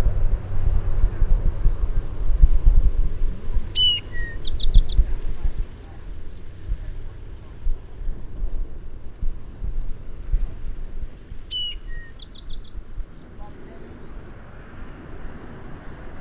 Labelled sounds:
Eastern Towhee (Pipilo erythrophthalmus)
- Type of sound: song